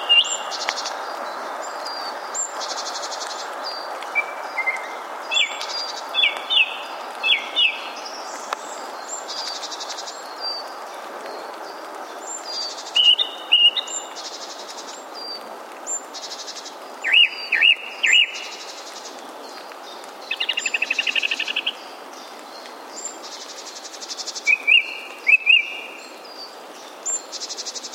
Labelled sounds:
Song Thrush (Turdus philomelos)
- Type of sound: song